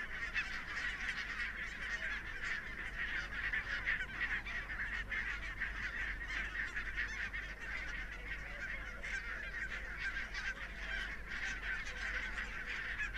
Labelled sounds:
Barnacle Goose (Branta leucopsis)